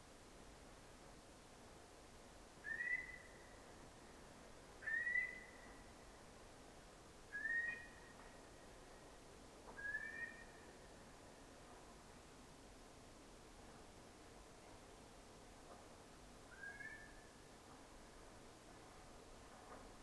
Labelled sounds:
Eurasian Curlew (Numenius arquata)
- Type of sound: nocturnal flight call
- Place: Minnertsga, Waadhoeke, Friesland, Netherlands
- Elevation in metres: 0
- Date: 2021-12-04 03:30